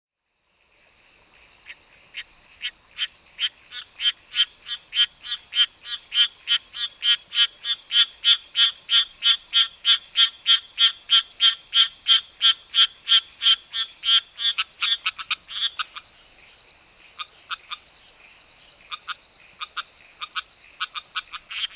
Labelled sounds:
Peter's Frog (Litoria inermis)
- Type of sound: advertisement call
- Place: Millstream, Tablelands Regional, Queensland, Australia
- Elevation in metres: 800
- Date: 2022-02-08 21:00